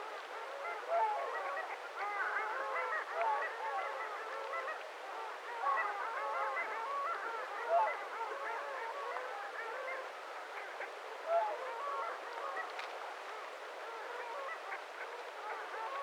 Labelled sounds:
Long-tailed Duck (Clangula hyemalis)
- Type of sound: call